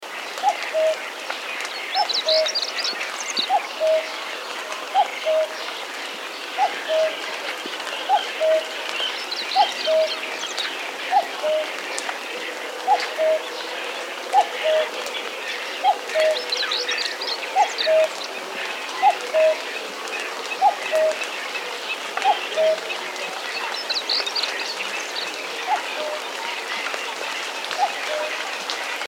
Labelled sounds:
Common Cuckoo (Cuculus canorus)
- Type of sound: song
- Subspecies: subtelephonus
- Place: Xianghai Nature Reserve area, Baicheng Shi, Jilin Sheng, China
- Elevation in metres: 170
- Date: 2016-05-24 09:33